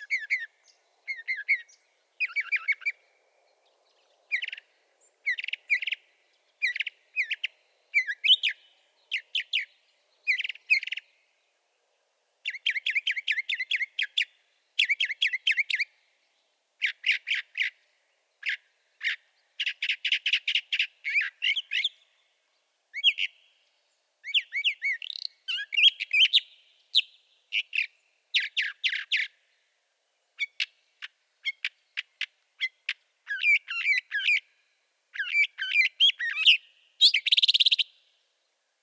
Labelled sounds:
Northern Mockingbird (Mimus polyglottos)
- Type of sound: song